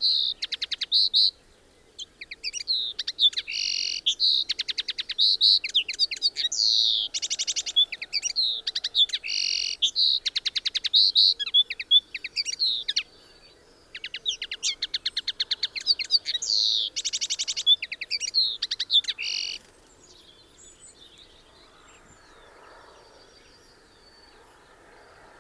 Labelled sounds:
Common Linnet (Linaria cannabina)
- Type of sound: song